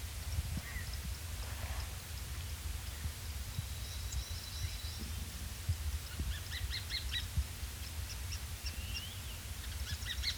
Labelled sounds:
Streak-fronted Thornbird (Phacellodomus striaticeps)